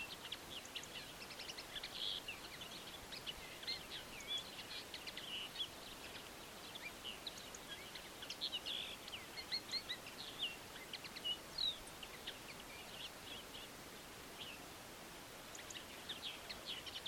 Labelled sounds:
Common Linnet (Linaria cannabina)